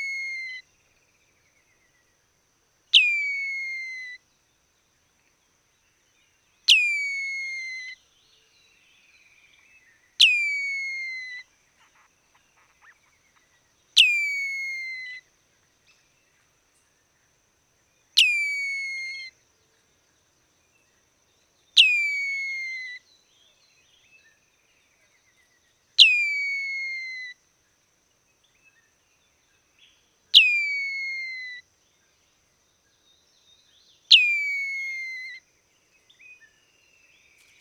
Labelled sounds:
Flammulated Flycatcher (Ramphotrigon flammulatum)
- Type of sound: call